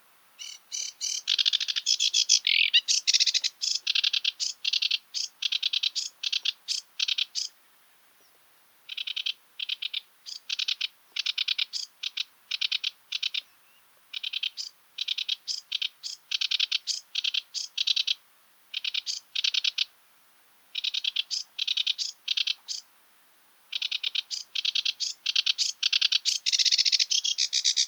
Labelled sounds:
Sedge Warbler (Acrocephalus schoenobaenus)
- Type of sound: song